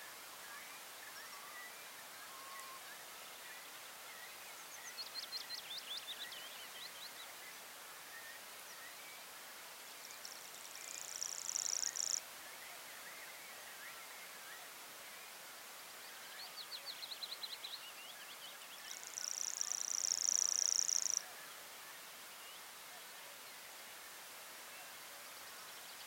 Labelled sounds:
Common Grasshopper Warbler (Locustella naevia)
- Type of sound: song